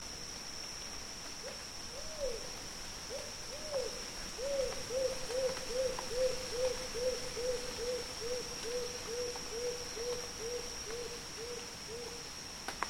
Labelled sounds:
Purple-capped Fruit Dove (Ptilinopus ponapensis)
- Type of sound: song
- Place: Micronesia NE Ridge Pohnpei, Micronesia
- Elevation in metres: 606
- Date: 2010-12-07